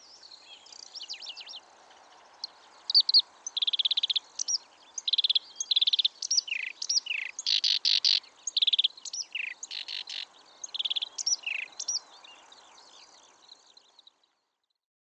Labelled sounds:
Black-browed Reed Warbler (Acrocephalus bistrigiceps)